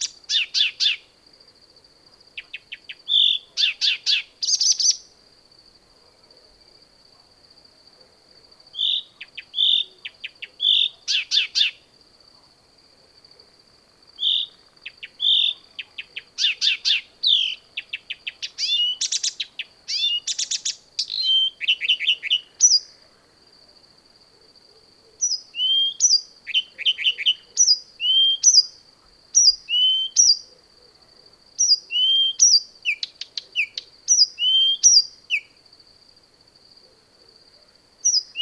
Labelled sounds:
Blyth's Reed Warbler (Acrocephalus dumetorum)
- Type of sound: song